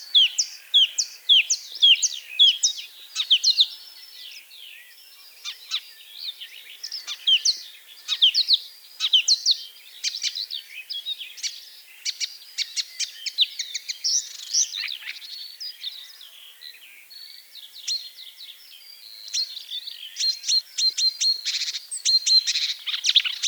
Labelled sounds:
Marsh Warbler (Acrocephalus palustris)